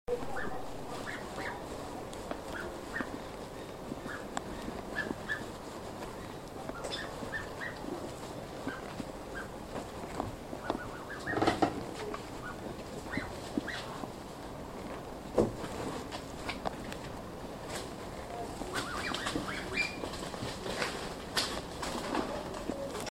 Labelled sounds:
Southern Cassowary (Casuarius casuarius)
- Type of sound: alarm call
- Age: juvenile
- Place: Cassowary House, Kuranda, Queensland, Australia
- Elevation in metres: 360
- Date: 2010-07-24 08:30
- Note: This juvenile is now 10 months old and has been on its own for some 2 months; today it was being chased by the big female, this is the alarm call and you can hear it crashing away at the end. The adults drive off the juvs but this female will tolerate it within about 5m before reacting